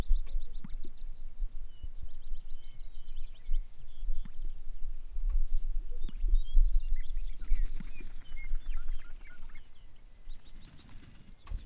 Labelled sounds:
Sage Grouse (Centrocercus urophasianus)
- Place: Coalville, Summit County, Utah, United States
- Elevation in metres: 1900
- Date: 2021-05-09 06:00